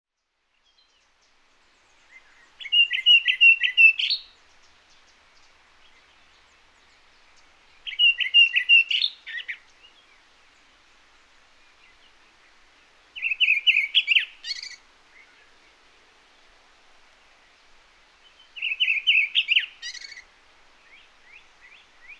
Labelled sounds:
Karoo Thrush (Turdus smithi)
- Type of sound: song
- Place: Moreleta Kloof Nature Reserve, Pretoria, Gauteng, South Africa
- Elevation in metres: 1500
- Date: 2015-10-26 08:30
- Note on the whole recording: Bird singing for an extended period (>10 minutes) from a large riverine tree, about 6 m above the ground. Habitat riverine forest dominated by Celtis africana trees, bordering dense bushveld on a slope - within a small suburban nature reserve in Pretoria